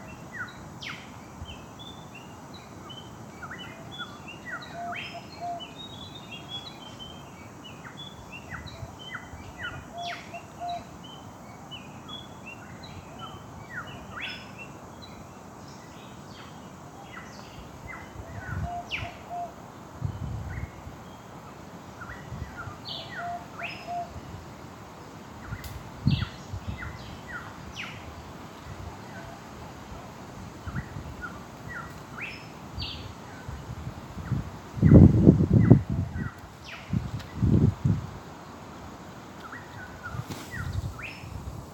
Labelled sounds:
Mangrove Golden Whistler (Pachycephala melanura)
- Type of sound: song